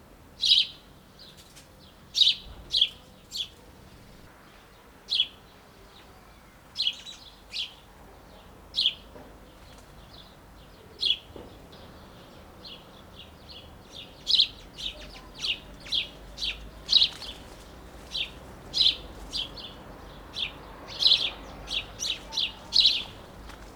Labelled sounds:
House Sparrow (Passer domesticus)